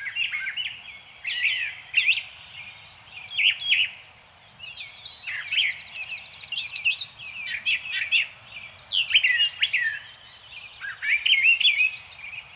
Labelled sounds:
Brown Thrasher (Toxostoma rufum)
- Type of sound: song